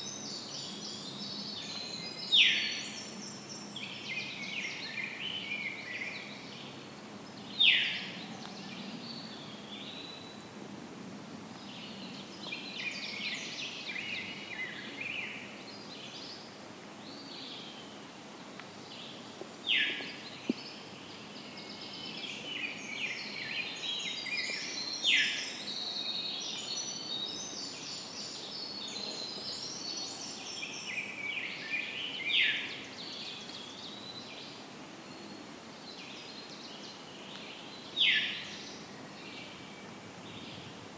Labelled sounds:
Veery (Catharus fuscescens)
- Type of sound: alarm call